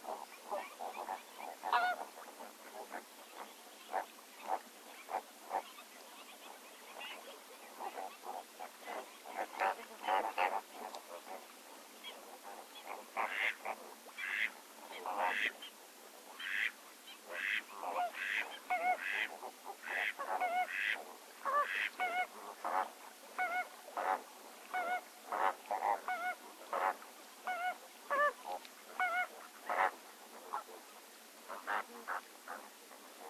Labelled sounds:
Greater Flamingo (Phoenicopterus roseus)
- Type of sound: call